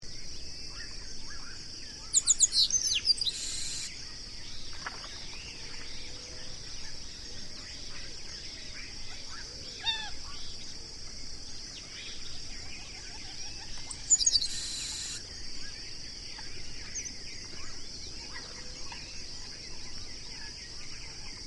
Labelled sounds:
Chestnut-capped Blackbird (Chrysomus ruficapillus)
- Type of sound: song
- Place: Reserva Ecológica de Guapi Açu (REGUA), RJ, Brazil
- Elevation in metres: 30
- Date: 2011-11-15 06:28
- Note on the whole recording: Extended cut of song from a bird on a cattail in the wetland. Recorded from the footpath near the wetland ponds